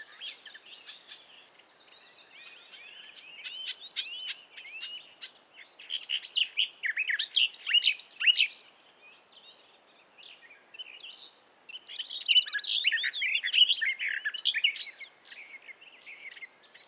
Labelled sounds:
Garden Warbler (Sylvia borin)